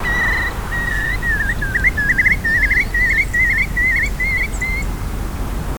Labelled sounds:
Eurasian Whimbrel (Numenius phaeopus)
- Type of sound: call
- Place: Vila Nova de Cacela (near Tavira), Vila Real de Santo António, Faro, Portugal
- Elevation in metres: 0
- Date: 2018-11-02 16:23